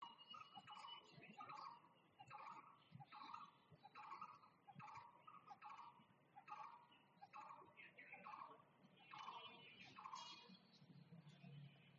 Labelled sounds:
Blue-throated Barbet (Psilopogon asiaticus)
- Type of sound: call
- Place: Rajoir Upazila (near Tekerhat), Madaripur District, Dhaka Division, Bangladesh
- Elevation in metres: 10
- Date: 2021-03-02 03:30